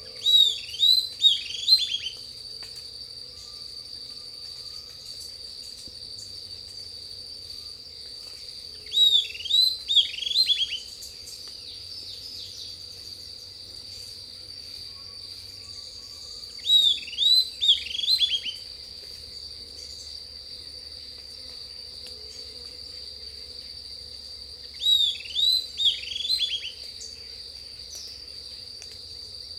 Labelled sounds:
Southern Antpipit (Corythopis delalandi)
- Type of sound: song